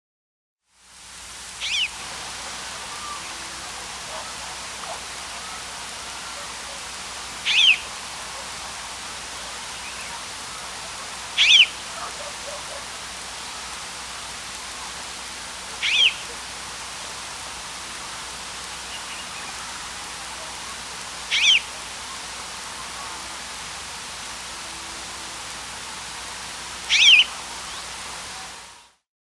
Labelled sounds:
Large Cuckooshrike (Coracina macei)
- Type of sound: call
- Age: adult
- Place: Kathmandu, Shivapuri Reserve, Nepal
- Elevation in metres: 1600
- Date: 1990-03-19 09:30
- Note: Area known as Sheopuri in 1990